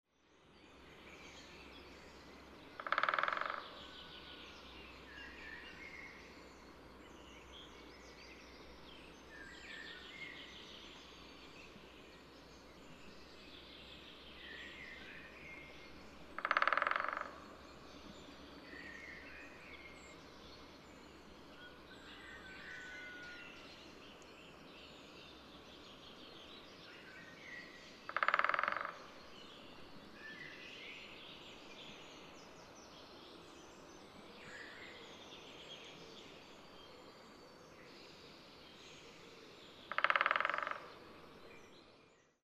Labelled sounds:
Great Spotted Woodpecker (Dendrocopos major)
- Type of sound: drumming
- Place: Knyszyn Forest (near Kopna Góra), Podlaskie, Poland
- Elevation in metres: 160
- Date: 2018-04-05 06:00